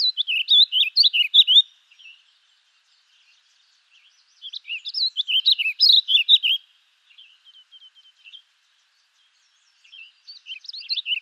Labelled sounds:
Warbling Vireo (Vireo gilvus)
- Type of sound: song